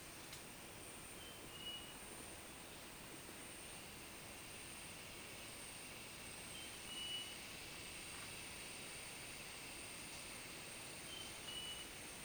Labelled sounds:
Rufous-winged Philentoma (Philentoma pyrhoptera)
- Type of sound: song
- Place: Bukit Batu Wildlife Reserve, Indonesia
- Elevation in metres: 22
- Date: 2011-10-15 10:16